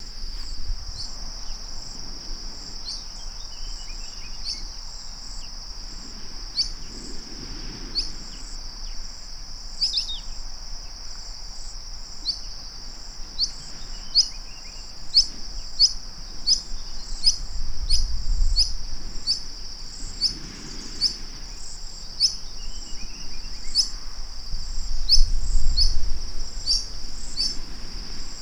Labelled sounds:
White-faced Whistling Duck (Dendrocygna viduata)
- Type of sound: call
- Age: adult
- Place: Ampasindava, Madagascar
- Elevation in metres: 10
- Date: 2021-03-03 06:20